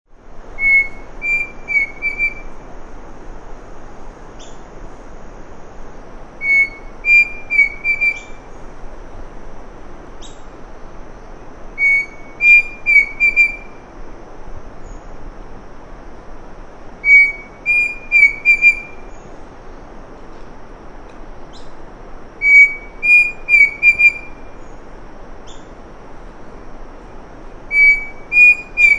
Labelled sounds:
Pavonine Cuckoo (Dromococcyx pavoninus)
- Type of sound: song
- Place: Quita Calzones, Manu Road, Cusco, Peru
- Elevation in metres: 1000
- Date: 2010-08-15 10:20
- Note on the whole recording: After playback, first few bouts of series missed